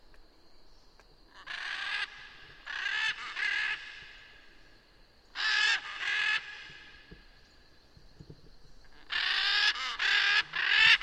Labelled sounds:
Military Macaw (Ara militaris)
- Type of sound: flight call
- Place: canyon del sabino Santa María Tecomavaca, Santa María Tecomavaca, Oaxaca, Mexico
- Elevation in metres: 650
- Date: 2017-08-26 07:00
- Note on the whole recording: widltronics mono amplified Tascam DR 05